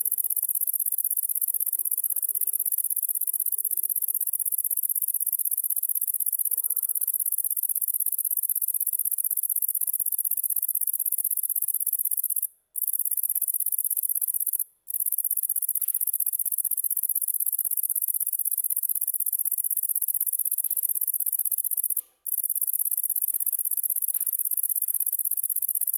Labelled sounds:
Great Green Bush-cricket (Tettigonia viridissima)
- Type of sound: calling song